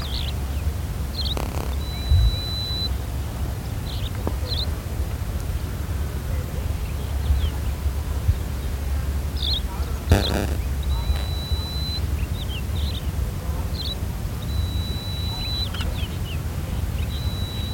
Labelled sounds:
Ashy-crowned Sparrow-Lark (Eremopterix griseus)